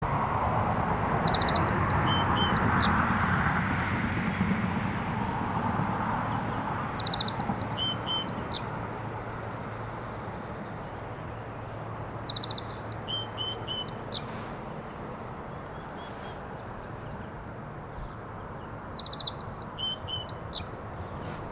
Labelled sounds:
Little Bunting (Emberiza pusilla)
- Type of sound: song
- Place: Noyabrsk, Gorod Noyabr'sk, Yamalo-Nenetskiy, Russian Federation
- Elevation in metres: 90
- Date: 2018-06-08 08:00
- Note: 4 and 7 sec call